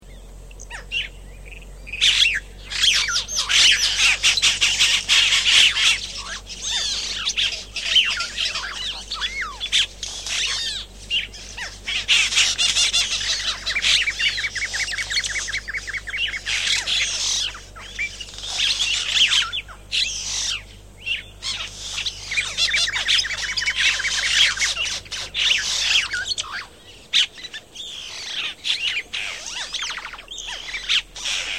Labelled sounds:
Yellow-rumped Cacique (Cacicus cela)
- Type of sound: vocalizations at the colony
- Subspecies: cela
- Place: Rurrenabaque, Beni, Bolivia
- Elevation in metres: 200
- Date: 1996-09-30 17:35
- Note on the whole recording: Recording was made from under a tall tree with a mixed colony of Oropendolas and Caciques